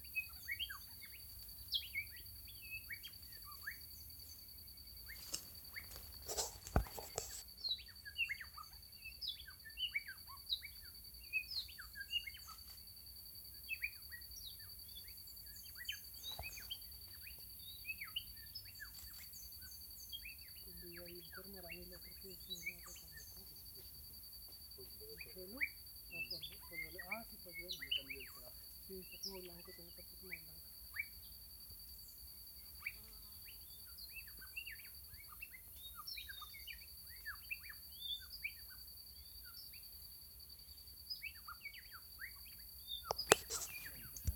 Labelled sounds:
Whiskered Wren (Pheugopedius mystacalis)
- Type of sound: song